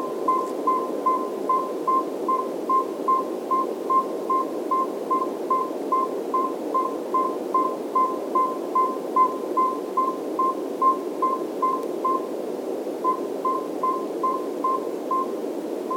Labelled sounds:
Northern Saw-whet Owl (Aegolius acadicus)